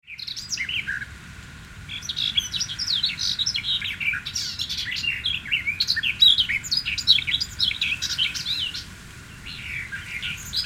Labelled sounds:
Garden Warbler (Sylvia borin)
- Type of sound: song
- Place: Nedermose, Skagen, Frederikshavn Municipality, North Denmark Region, Denmark
- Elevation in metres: 0
- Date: 2020-05-24 07:00
- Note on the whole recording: Singing during pause under migration